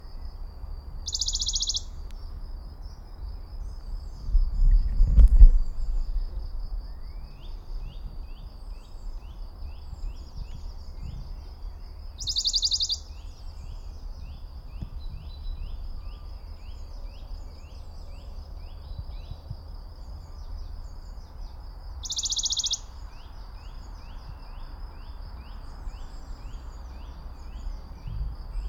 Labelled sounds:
Western Bonelli's Warbler (Phylloscopus bonelli)
- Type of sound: song
- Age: adult
- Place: Cuenca Alta del Manzanares (near Soto del Real), Madrid, Community of Madrid, Spain
- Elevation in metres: 950
- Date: 2017-04-25 09:56